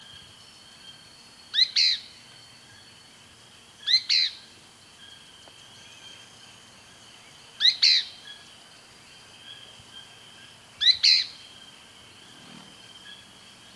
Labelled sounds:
Pale-breasted Spinetail (Synallaxis albescens)
- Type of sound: song
- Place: Palmichal area, Carabobo 600 -, Venezuela
- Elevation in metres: 1400
- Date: 2003-07-22 18:30